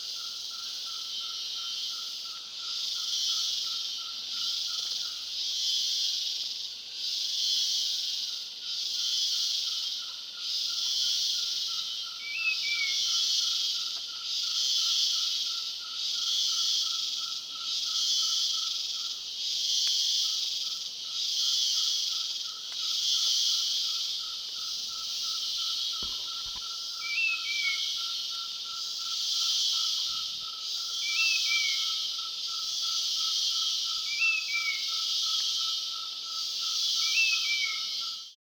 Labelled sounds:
White-breasted Wood Wren (Henicorhina leucosticta)
- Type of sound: song